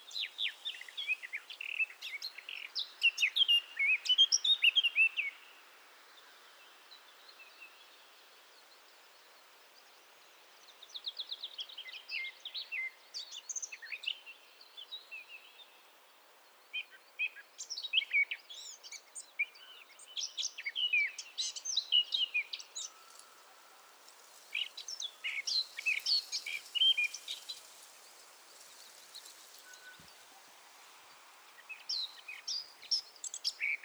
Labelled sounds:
Eurasian Blackcap (Sylvia atricapilla)
- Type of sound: song